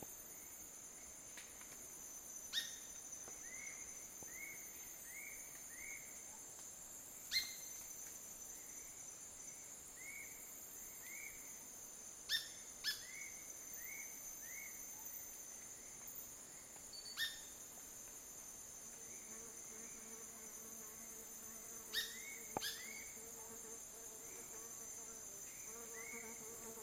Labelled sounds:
Cinnamon-crested Spadebill (Platyrinchus saturatus)
- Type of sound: call
- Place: Reserve Naturelle Regionale Tresor, Roura, French Guiana
- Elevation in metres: 240
- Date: 2012-09-25 06:13
- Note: Distance to mic. 10m. Perched 1m above ground by Sentier Botanique